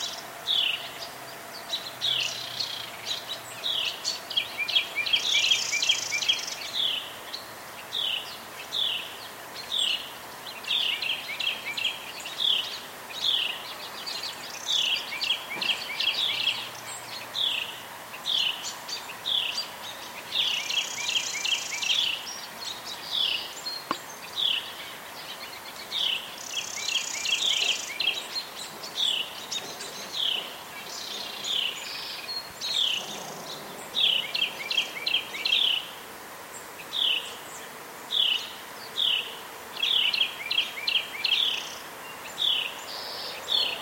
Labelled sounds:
Carolina Wren (Thryothorus ludovicianus)